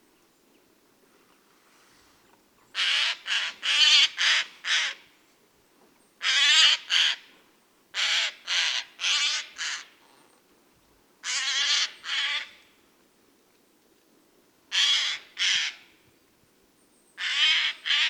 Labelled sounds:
Eurasian Jay (Garrulus glandarius)
- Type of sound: call